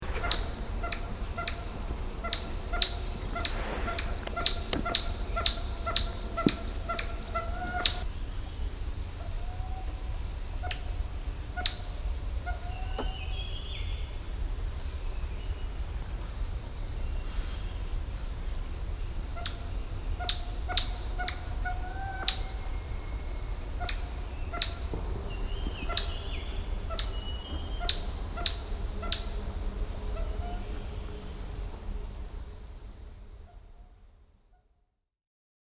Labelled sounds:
Swinhoe's Pheasant (Lophura swinhoii)
- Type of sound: alarm call?
- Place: Puli, Taiwan
- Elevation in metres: 300
- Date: 2011-02-26 07:00